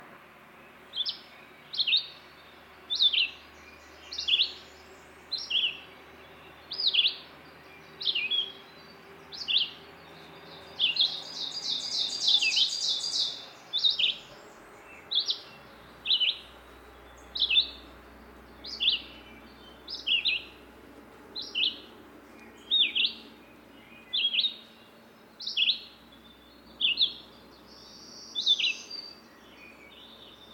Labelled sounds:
Red-eyed Vireo (Vireo olivaceus)
- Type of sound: song
- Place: Pinkham's Grant (near Jackson), Coos County, New Hampshire, United States
- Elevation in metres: 600
- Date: 2021-06-28 06:30